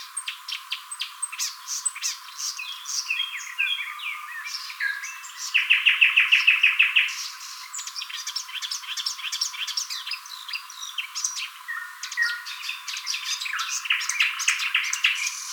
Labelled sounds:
Marsh Warbler (Acrocephalus palustris)